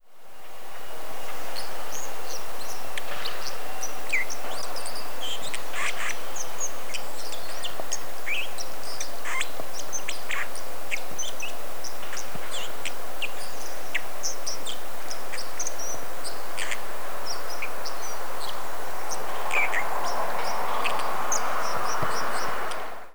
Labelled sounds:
White-throated Dipper (Cinclus cinclus)
- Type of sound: song
- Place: Enonkoski kirkonkylä, Southern Savonia, Finland
- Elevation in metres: 80
- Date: 2018-02-20 10:20